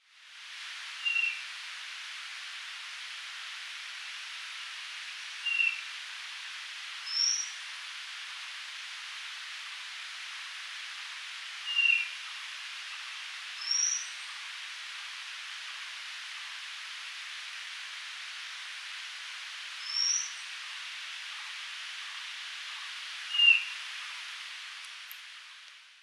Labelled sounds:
Silver-breasted Broadbill (Serilophus lunatus)
- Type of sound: song
- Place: Nam Kat Yorla Pa (waterfall road), Oudomxay, Laos
- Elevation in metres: 1000
- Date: 2023-04-01 08:30
- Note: Singing near river; noise of water partially filtered out